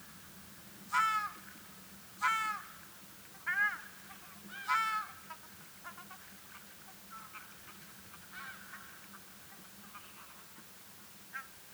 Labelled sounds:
Ruddy Shelduck (Tadorna ferruginea)
- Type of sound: call
- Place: Suedsee, Laupheim, Biberach, Tübingen, Baden-Württemberg, Germany
- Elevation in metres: 500
- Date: 2023-11-09 00:04